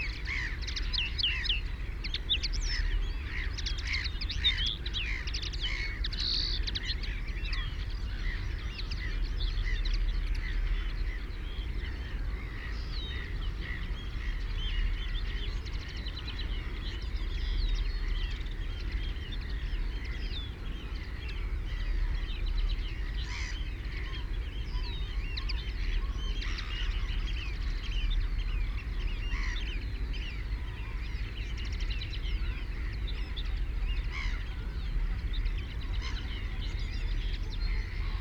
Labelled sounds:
Common Linnet (Linaria cannabina)